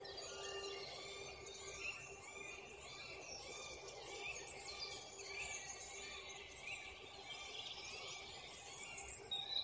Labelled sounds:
Middle Spotted Woodpecker (Dendrocoptes medius)
- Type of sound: song
- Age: adult
- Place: Kupina, Općina Oprisavci, Brodsko-posavska županija, Croatia
- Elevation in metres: 90
- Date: 2021-03-13 09:00